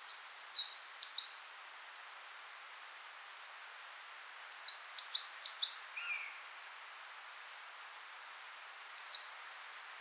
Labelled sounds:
Coal Tit (Periparus ater)